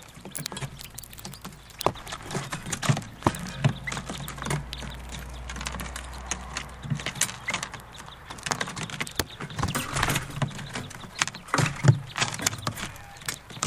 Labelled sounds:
European Goldfinch (Carduelis carduelis)